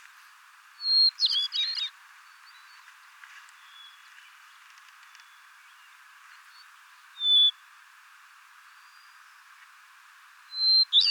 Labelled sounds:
Hermit Thrush (Catharus guttatus)
- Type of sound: song